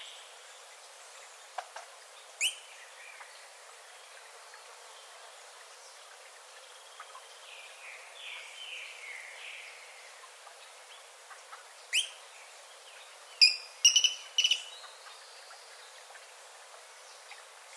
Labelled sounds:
Drab-breasted Bamboo Tyrant (Hemitriccus diops)
- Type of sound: call